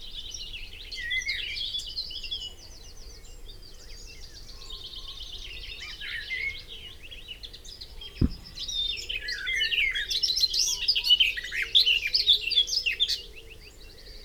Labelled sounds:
Garden Warbler (Sylvia borin)
- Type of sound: song